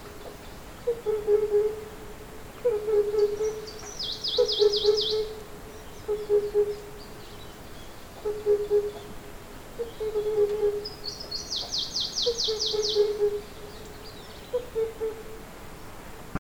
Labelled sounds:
Himalayan Cuckoo (Cuculus saturatus)
- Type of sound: song